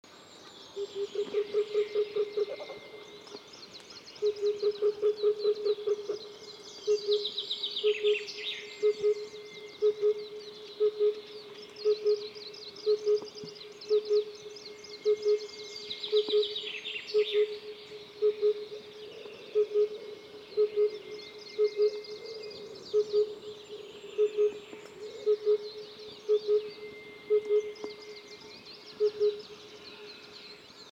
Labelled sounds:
Oriental Cuckoo (Cuculus optatus)
- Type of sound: song
- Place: Chusovoye Sverdlovsk oblast, Russian Federation
- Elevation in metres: 235
- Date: 2007-06-10 05:00